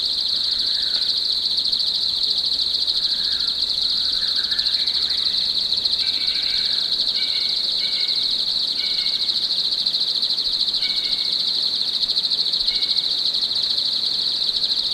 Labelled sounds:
Tanzanian Illadopsis (Illadopsis distans)